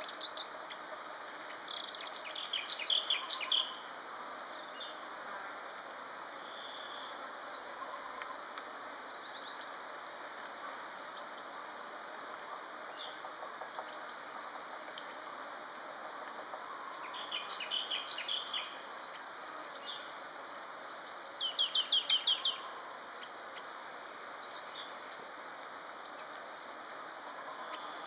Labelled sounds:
Fire-capped Tit (Cephalopyrus flammiceps)